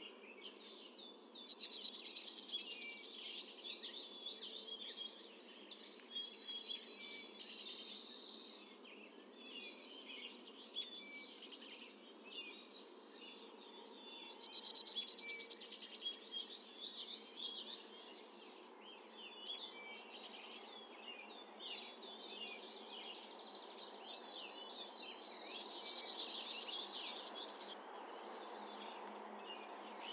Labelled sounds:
Prairie Warbler (Setophaga discolor)
- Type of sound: song